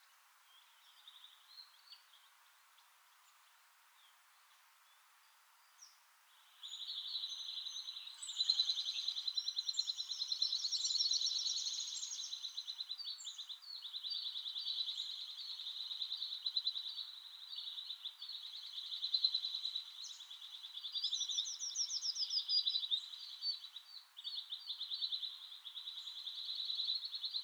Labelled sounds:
Long-tailed Minivet (Pericrocotus ethologus)
- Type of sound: song